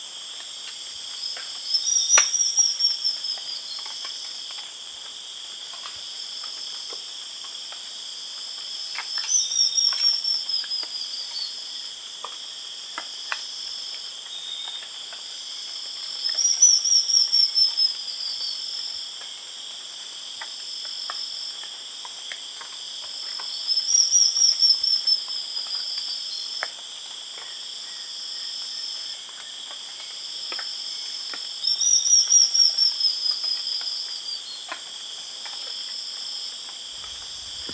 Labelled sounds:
Rio Madeira Stipplethroat (Epinecrophylla amazonica)
- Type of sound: song
- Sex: male
- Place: Rio Tupana, AM, Brazil
- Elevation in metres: 20
- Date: 2018-05-03 06:30